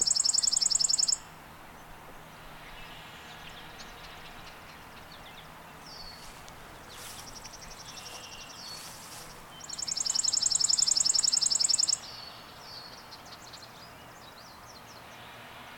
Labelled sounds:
Chipping Sparrow (Spizella passerina)
- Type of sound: song